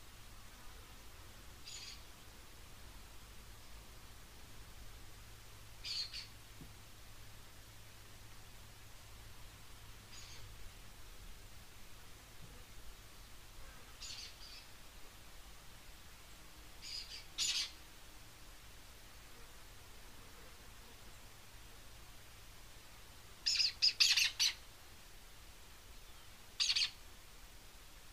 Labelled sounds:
Lesser Kestrel (Falco naumanni)